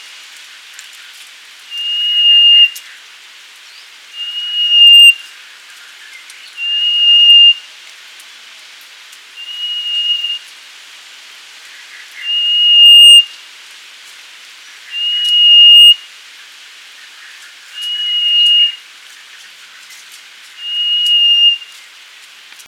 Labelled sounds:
Winifred's Warbler (Scepomycter winifredae)
- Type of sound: call